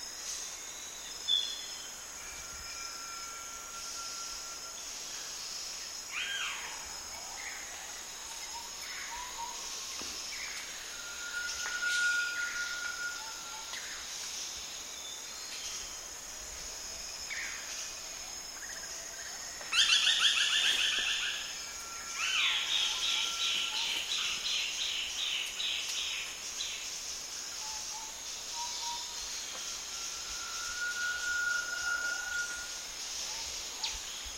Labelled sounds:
Banded Broadbill (Eurylaimus javanicus)
- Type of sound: call